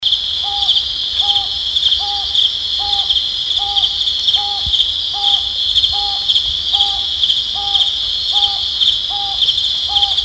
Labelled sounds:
Makira Owl (Athene roseoaxillaris)
- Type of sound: song
- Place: Baranaigasi Ridge, Makira, Solomon Islands
- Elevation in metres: 900
- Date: 2006-12-02 19:30
- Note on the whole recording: Tape ref. A 235-248